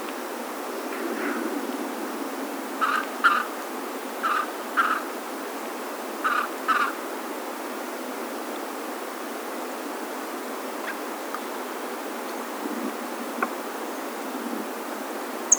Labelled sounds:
Sichuan Jay (Perisoreus internigrans)